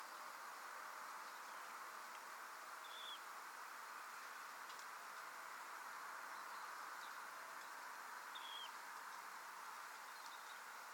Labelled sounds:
Dunlin (Calidris alpina)
- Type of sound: flight call
- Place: Coulaines, Sarthe, Pays de la Loire, France
- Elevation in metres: 50
- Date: 2020-10-14 06:00